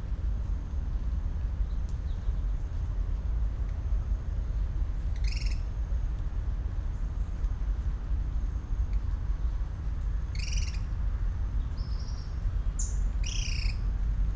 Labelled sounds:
Pale-eyed Pygmy Tyrant (Atalotriccus pilaris)
- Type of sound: song